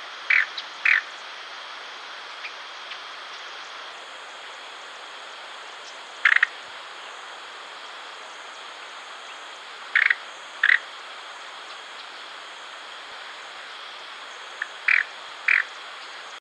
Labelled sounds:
Ochre-faced Tody-Flycatcher (Poecilotriccus plumbeiceps)